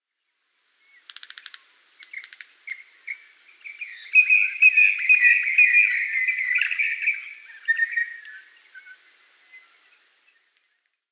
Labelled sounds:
Spiny-cheeked Honeyeater (Acanthagenys rufogularis)
- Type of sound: song
- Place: Bowra Station, near Cunnamulla, Queensland, Australia
- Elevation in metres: 200
- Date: 2015-10-15 08:30
- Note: Song with bill snapping